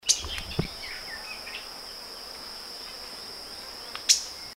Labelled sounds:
White-bellied Crested Flycatcher (Elminia albiventris)
- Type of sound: call
- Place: Lake Awing, Bamenda Highlands, Cameroon
- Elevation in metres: 1300
- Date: 2012-04-06